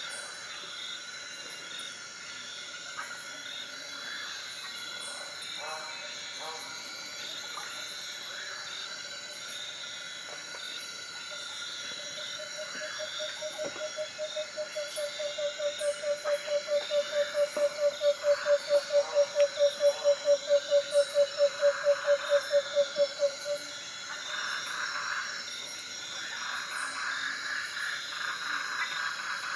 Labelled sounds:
Tawny-bellied Screech Owl (Megascops watsonii)
- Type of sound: song